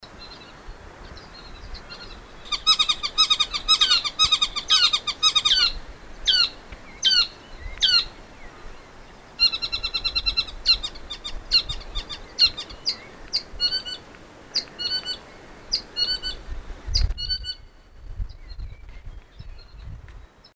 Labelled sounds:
North Island Saddleback (Philesturnus rufusater)
- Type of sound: song
- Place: Tiritiri Matangi Island, New Zealand
- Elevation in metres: 60
- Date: 2012-11-08 19:17